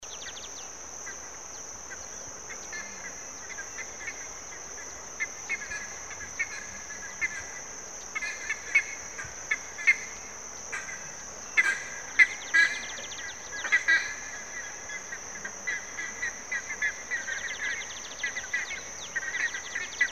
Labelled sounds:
Buff-necked Ibis (Theristicus caudatus)
- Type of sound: flight call
- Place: Santa Vitória, MG, Brazil
- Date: 2009-12-29 06:50